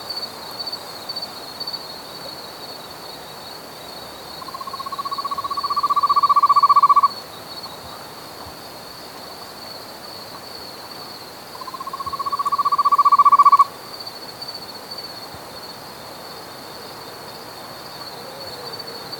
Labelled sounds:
Buff-fronted Owl (Aegolius harrisii)
- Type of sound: song
- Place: Area de Conservación Privada San Antonio, Peru
- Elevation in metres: 2100
- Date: 2014-07-02 20:30